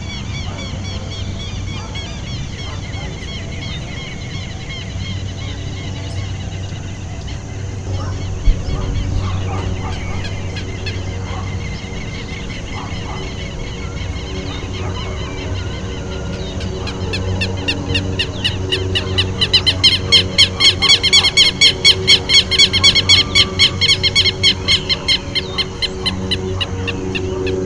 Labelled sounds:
Southern Lapwing (Vanellus chilensis)